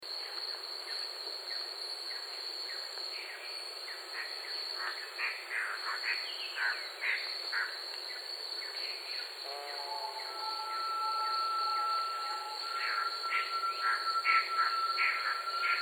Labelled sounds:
Grey Antbird (Cercomacra cinerascens)
- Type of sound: song
- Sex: female, male
- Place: Floresta Estadual Rio Preto-Jacundá, Machadinho d'Oeste, Rondônia, Brazil
- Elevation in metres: 80
- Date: 2014-01-31 09:30